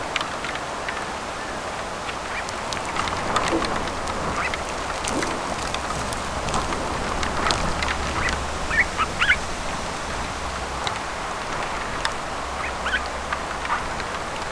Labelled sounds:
Siberian Jay (Perisoreus infaustus)
- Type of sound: call, song
- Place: Vittjåkk, Arvidsjaur, Norrbotten, Sweden
- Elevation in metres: 550
- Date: 2018-03-13 07:00